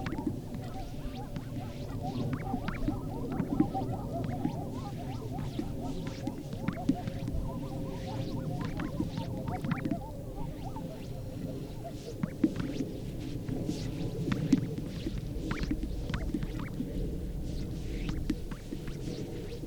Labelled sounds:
Sage Grouse (Centrocercus urophasianus)